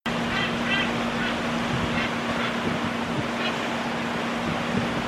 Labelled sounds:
Nazca Booby (Sula granti)
- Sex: female
- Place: Pacific Ocean - 36 km NW Cabo De San Lorenzo, Ecuador
- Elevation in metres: 0
- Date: 2023-09-15 17:30
- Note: Recorded with my Canon G7X pocket camera as a video and converted to MP3. High Pass Filter applied with Audacity. I had Nazca, Brown and Blue-footed boobies hunting in front of the boat. Two Nazca Boobies was sitting in the mast and they made angry noises as soon as another Nazca approached. I decided to make a video so I could get the sound recording. We can hear that it is a female by the squawking sound. Males make whistling sound